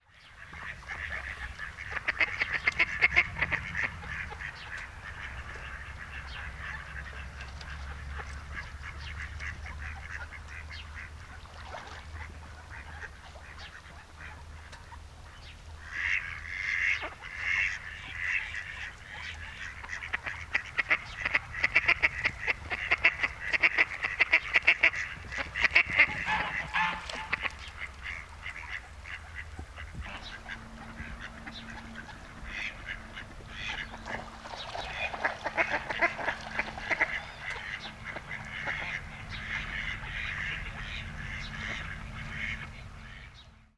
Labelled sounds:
Mallard (Anas platyrhynchos)
- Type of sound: call
- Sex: female, male
- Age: adult
- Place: La Moraña (near Aldeaseca), Ávila, Castilla y León, Spain
- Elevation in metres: 850
- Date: 2021-01-05 18:00
- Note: Group of birds inside a lagoon, that were restless due to my presence. You can also hear the confrontation between two males